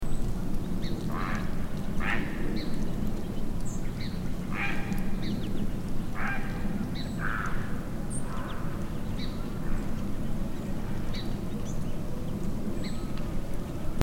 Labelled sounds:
Great Blue Heron (Ardea herodias)
- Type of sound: call
- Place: Rocky Point Bird Observatory, Metchosin, Vancouver Island, BC, Canada
- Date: 2012-09-20 10:24